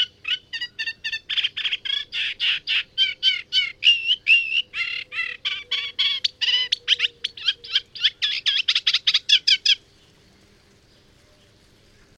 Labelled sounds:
Eurasian Reed Warbler (Acrocephalus scirpaceus)
- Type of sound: song